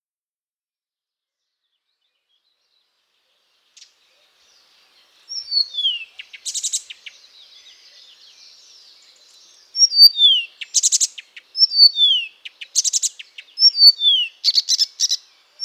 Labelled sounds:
Blyth's Reed Warbler (Acrocephalus dumetorum)
- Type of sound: song
- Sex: male
- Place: Gmina Przemęt (near Bucz), wolsztyński, Wielkopolskie, Poland
- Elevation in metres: 60
- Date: 2020-06-17 06:40
- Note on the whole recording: High Pass Filter (6dB/1500Hz). The same male as XC569385